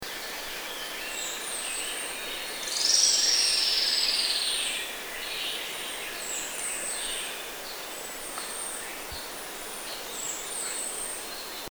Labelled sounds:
Olivaceous Woodcreeper (Sittasomus griseicapillus)
- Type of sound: song
- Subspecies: sylvioides
- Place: Quetzal Camp, El Triunfo, Chiapas, Mexico
- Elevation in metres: 2000
- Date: 2015-03-15 06:30